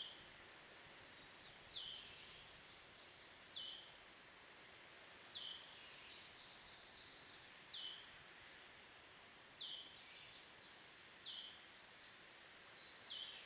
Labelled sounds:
Golden-cheeked Warbler (Setophaga chrysoparia)
- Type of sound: song